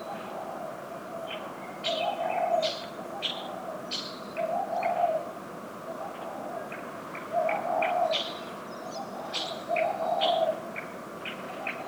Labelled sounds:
Pale Thrush (Turdus pallidus)